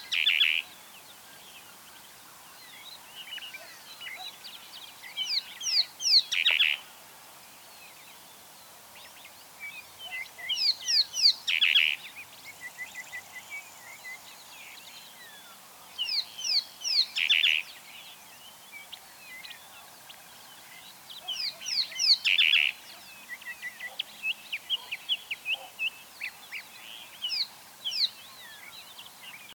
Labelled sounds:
Rattling Cisticola (Cisticola chiniana)
- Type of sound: song